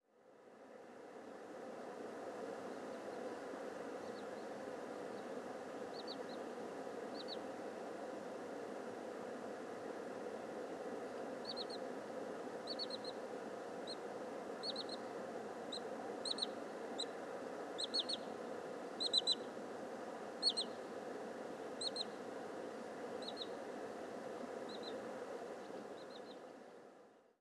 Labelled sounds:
Wood Sandpiper (Tringa glareola)
- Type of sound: nocturnal flight call
- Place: Landsort, Nynäshamn Municipality, Stockholms län, Sweden
- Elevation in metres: 10
- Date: 2023-08-14 04:00